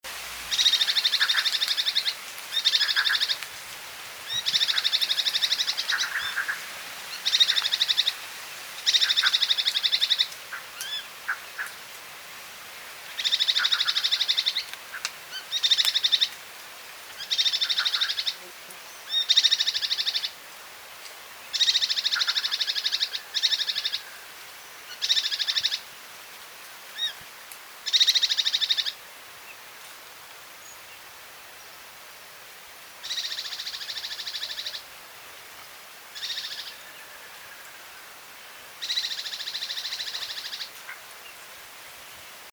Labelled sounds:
Silvery-flanked Antwren (Myrmotherula luctuosa)
- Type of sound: alarm call
- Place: Reserva Ecológica de Guapi Açu (REGUA), RJ, Brazil
- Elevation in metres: 30
- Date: 2017-11-04 12:00